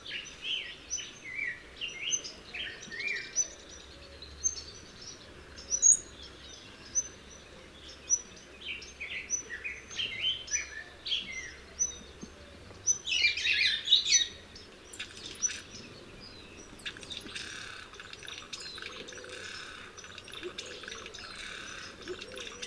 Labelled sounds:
Blue-throated Mountaingem (Lampornis clemenciae)
- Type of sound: song